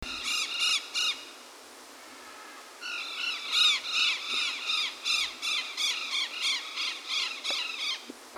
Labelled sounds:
Golden Parakeet (Guaruba guarouba)
- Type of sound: flight call
- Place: Dom Eliseu, Pará, Brazil
- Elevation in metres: 260
- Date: 2019-01-24 06:30